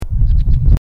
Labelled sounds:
Fieldfare (Turdus pilaris)
- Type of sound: flight call
- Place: Great Britain, Lincolnshire, England, United Kingdom
- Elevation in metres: 0
- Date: 2021-11-08 08:00
- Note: Flight calls from small flock overhead